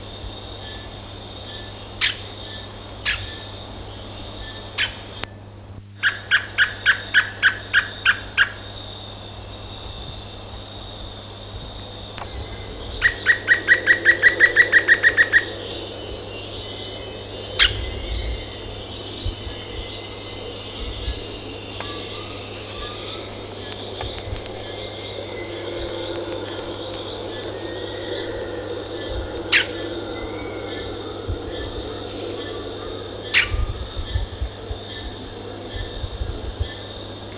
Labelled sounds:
Bamboo Foliage-gleaner (Anabazenops dorsalis)
- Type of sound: call
- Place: Pantiacolla Lodge, Manu, Madre de Dios, Peru
- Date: 2001-10-10
- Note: calls then songs and calls after playback of first calls. Habitat: Evergreen lowland forest, Terra firme forest. Ref: PC12B650